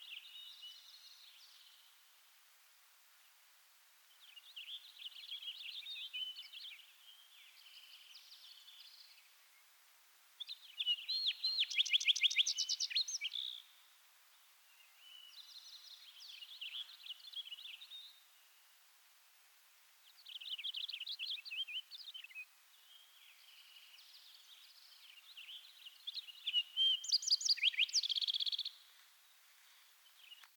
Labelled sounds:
Thick-billed Fox Sparrow (Passerella megarhyncha)
- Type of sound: song